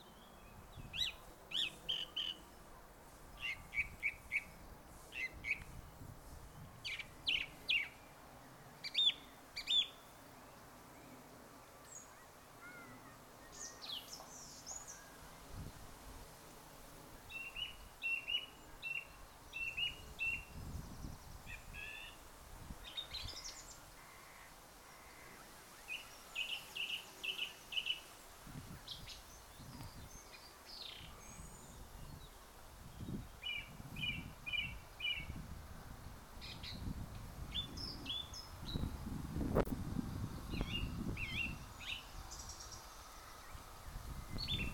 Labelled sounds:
Song Thrush (Turdus philomelos)